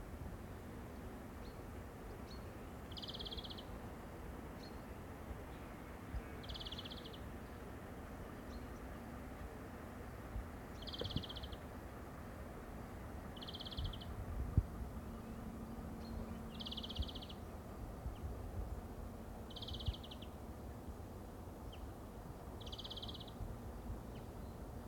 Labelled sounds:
European Greenfinch (Chloris chloris)
- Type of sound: song